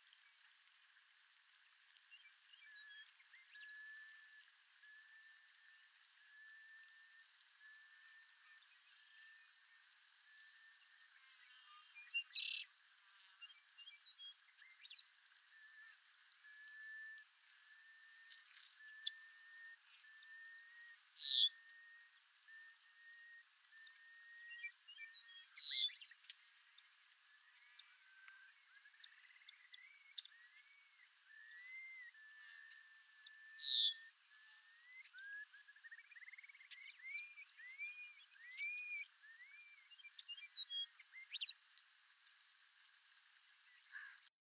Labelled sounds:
Red-winged Blackbird (Agelaius phoeniceus)